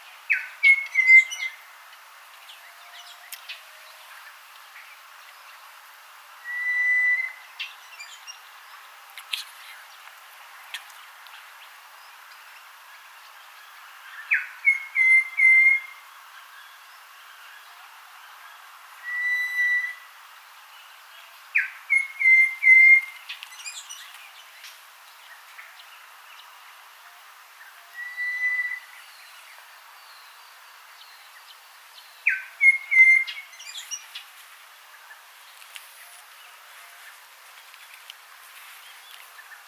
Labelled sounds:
Mangrove Robin (Peneothello pulverulenta)
- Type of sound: song